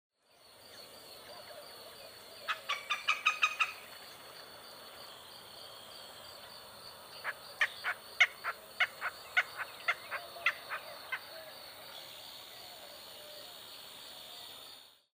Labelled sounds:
Golden-fronted Woodpecker (Melanerpes aurifrons)
- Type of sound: call
- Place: Bentsen-Rio Grande SP, Texas, United States
- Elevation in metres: 40
- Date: 2015-05-12 20:13